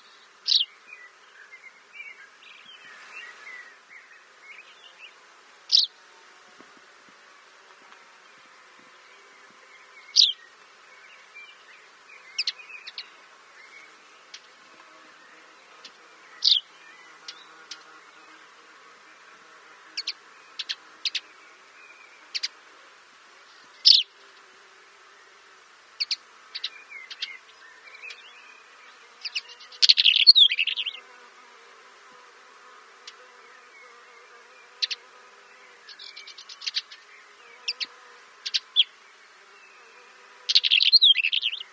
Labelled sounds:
Western Black-eared Wheatear (Oenanthe hispanica)
- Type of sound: song